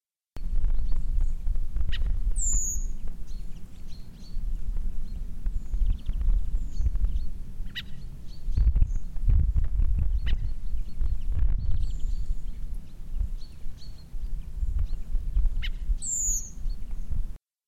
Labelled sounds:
Redwing (Turdus iliacus)
- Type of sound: call
- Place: Zollernalbkreis (near Dotternhausen), Tübingen, Baden-Württemberg, Germany
- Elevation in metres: 1000
- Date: 2015-10-11 09:00